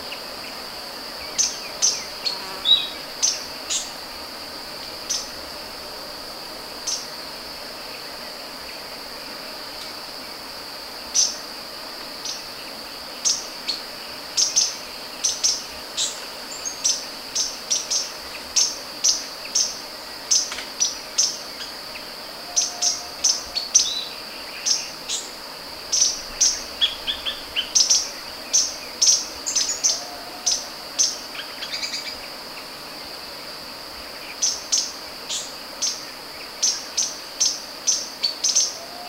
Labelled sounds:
White-bellied Crested Flycatcher (Elminia albiventris)